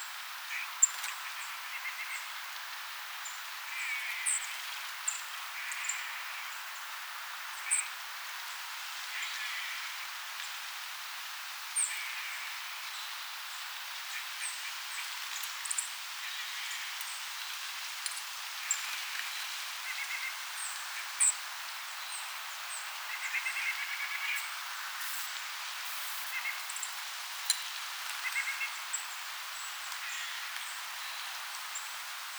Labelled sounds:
Dark-eyed Junco (Junco hyemalis)
- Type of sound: call
- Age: adult
- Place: 426 Heritage Drive, Luray, Page County, Virginia, United States
- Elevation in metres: 300
- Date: 2024-01-25 15:03